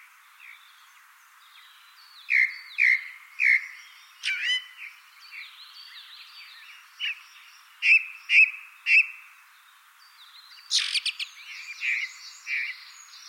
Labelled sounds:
Ring Ouzel (Turdus torquatus)
- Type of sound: song